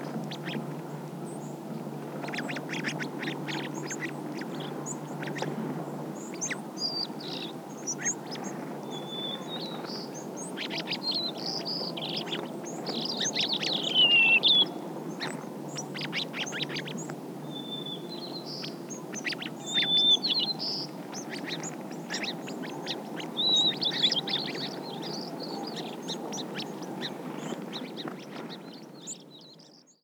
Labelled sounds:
Song Sparrow (Melospiza melodia)
- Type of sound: call